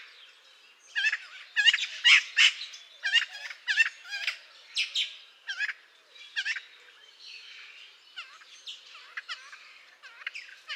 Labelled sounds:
White-fronted Amazon (Amazona albifrons)
- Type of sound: call